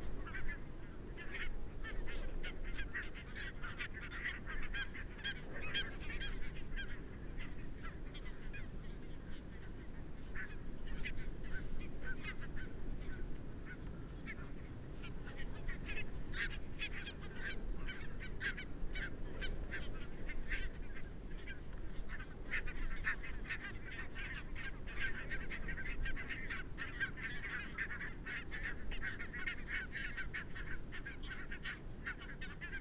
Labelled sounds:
Barnacle Goose (Branta leucopsis)